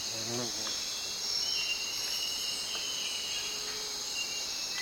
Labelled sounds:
Imeri Warbling Antbird (Hypocnemis flavescens)
- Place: PSF23, Colombia
- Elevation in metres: 220
- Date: 2019-08-13 06:06